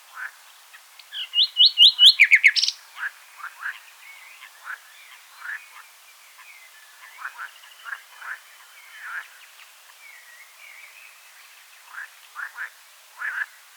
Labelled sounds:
Common Nightingale (Luscinia megarhynchos)
- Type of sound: song